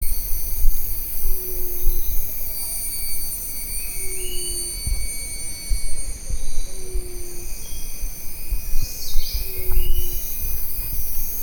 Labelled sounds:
Ruddy Quail-Dove (Geotrygon montana)
- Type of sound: song
- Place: Reserva de la Biosfera de Los Tuxtlas, Veracruz, Mexico
- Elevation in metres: 500
- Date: 2012-05-23 10:00